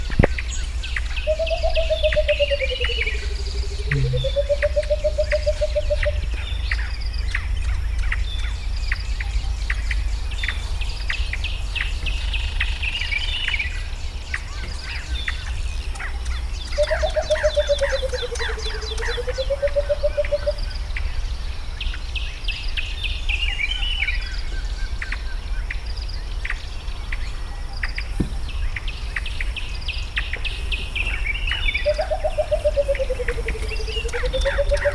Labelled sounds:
White-browed Coucal (Centropus superciliosus)
- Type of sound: song
- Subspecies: superciliosus
- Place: Sagana Lodge, Kenya
- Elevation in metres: 1200
- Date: 2023-04-02 10:30